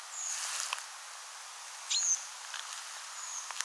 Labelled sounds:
Redwing (Turdus iliacus)
- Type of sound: flight call
- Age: adult
- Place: Arrondissement Mechelen (near Bornem), Antwerpen, Vlaams Gewest, Belgium
- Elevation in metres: 10
- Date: 2022-12-04 13:58
- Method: in the hand
- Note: tit calling at the same time as second call of turdus iliacus